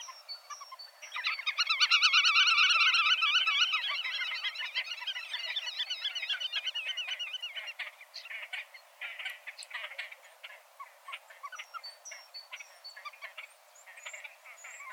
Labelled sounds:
Black-tailed Godwit (Limosa limosa)